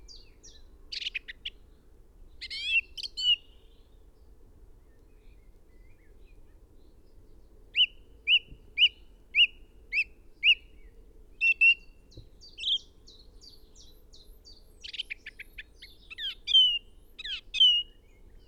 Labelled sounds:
Song Thrush (Turdus philomelos)
- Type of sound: call